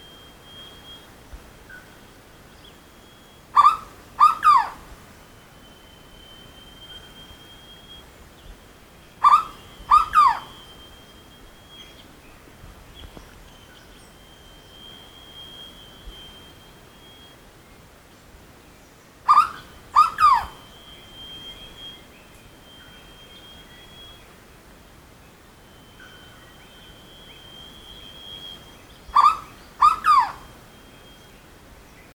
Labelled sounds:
Hooded Berryeater (Carpornis cucullata)
- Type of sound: song